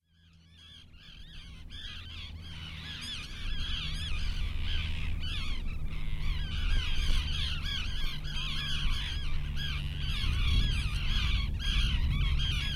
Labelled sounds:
White-cheeked Tern (Sterna repressa)
- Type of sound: call, flight call
- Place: Lulu Island, Abu Dhabi, United Arab Emirates
- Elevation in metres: 0
- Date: 2017-04-15 09:30
- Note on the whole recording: Pre-breeding flock of c150 on beach. Calling when perched also when taking flight in sudden 'dread' from 00:51. Two cuts included, taken within same 5mins